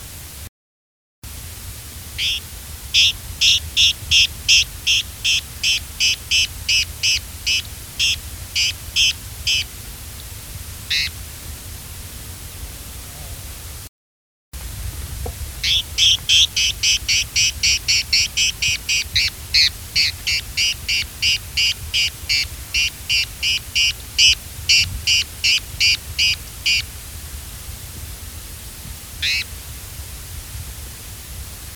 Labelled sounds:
Steinbach's Canastero (Pseudasthenes steinbachi)
- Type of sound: call